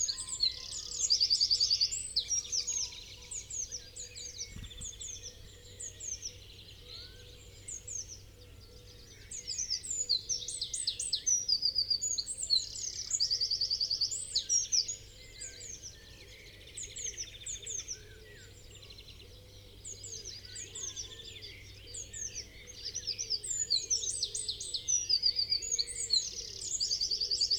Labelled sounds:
Eurasian Wren (Troglodytes troglodytes)
- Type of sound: song